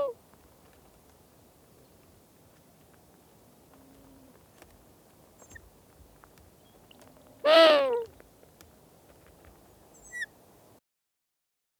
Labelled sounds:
Long-eared Owl (Asio otus)
- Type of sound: call